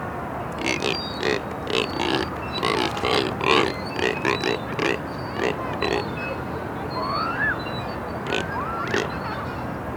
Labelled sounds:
Neotropic Cormorant (Nannopterum brasilianum)
- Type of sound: call
- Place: Parque metropolitano Simón Bolívar, Bogotá, Cundinamarca, Colombia
- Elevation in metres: 2600
- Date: 2020-10-17 10:45